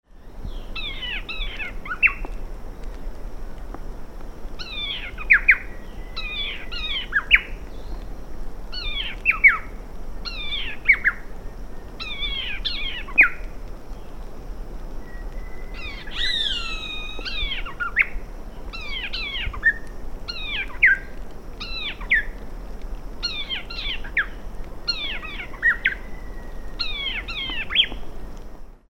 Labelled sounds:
Moustached Wren (Pheugopedius genibarbis)
- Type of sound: call?
- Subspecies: juruanus
- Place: Peru Above Cirialo, Cusco, Peru
- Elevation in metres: 950
- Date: 2009-03-12 9:30